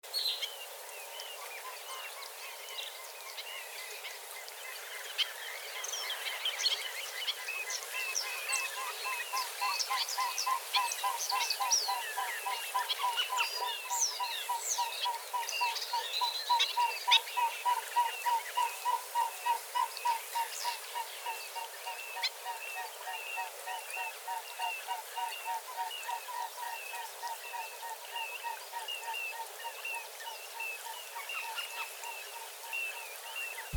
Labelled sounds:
Mute Swan (Cygnus olor)
- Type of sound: noise of wings
- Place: Kazaly District, Kyzylorda Province, Kazakhstan
- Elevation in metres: 90
- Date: 2014-05-16 05:00